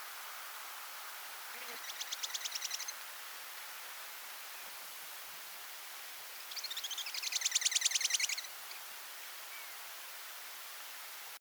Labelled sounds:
Sharp-billed Canastero (Asthenes pyrrholeuca)
- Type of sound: song